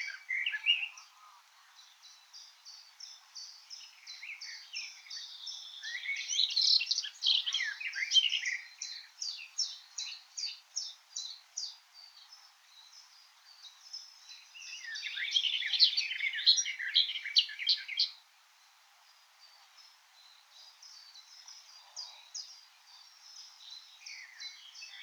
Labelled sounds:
Garden Warbler (Sylvia borin)
- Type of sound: song